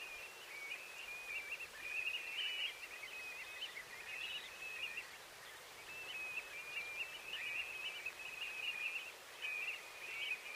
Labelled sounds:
Common Ringed Plover (Charadrius hiaticula)